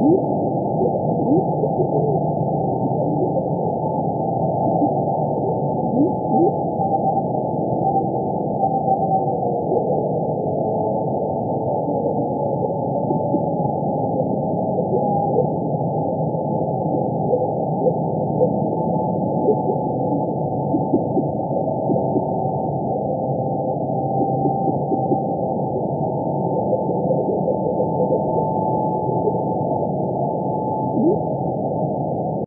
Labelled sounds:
Salvadori's Pheasant (Lophura inornata)
- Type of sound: call